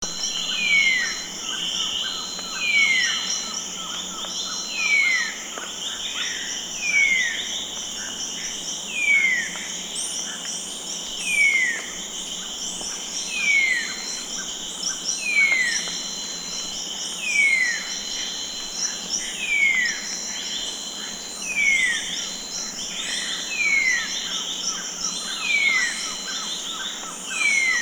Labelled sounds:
Slaty-capped Shrike-Vireo (Vireolanius leucotis)
- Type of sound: song
- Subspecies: simplex
- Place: Cujubim, Rondônia, Brazil
- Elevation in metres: 110
- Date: 2014-11-05 07:00
- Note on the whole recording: FCF1236 - Fonoteca Casa da Floresta